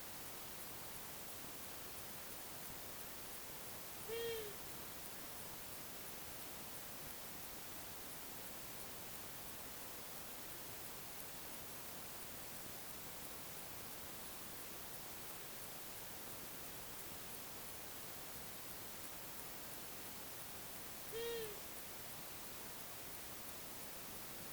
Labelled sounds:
Long-eared Owl (Asio otus)